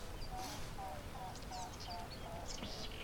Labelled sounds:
Dark-billed Cuckoo (Coccyzus melacoryphus)
- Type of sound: song
- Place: Colón, Departamento Colón, Entre Ríos, Argentina
- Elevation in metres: 10
- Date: 2021-11-17 10:00